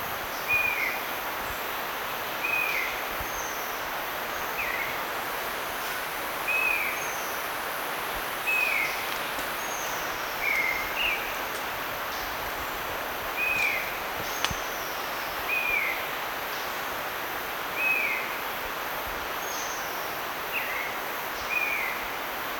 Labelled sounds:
White-chested Alethe (Chamaetylas fuelleborni)
- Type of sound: call
- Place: Vikongwa camp and general area, Ndundulu, Udzungwa Mts, Tanzania
- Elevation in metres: 1385
- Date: 2018-11-03 12:32